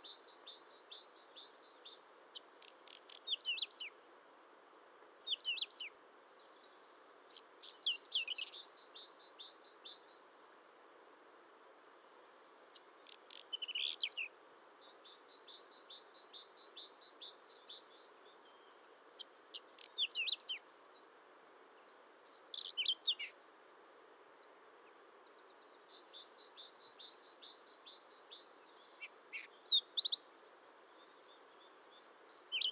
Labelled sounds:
Whinchat (Saxicola rubetra)
- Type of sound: song